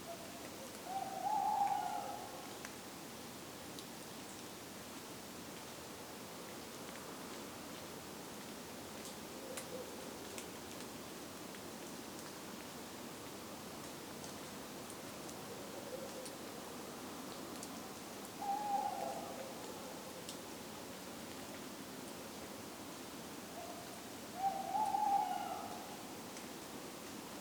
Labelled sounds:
Tawny Owl (Strix aluco)
- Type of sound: song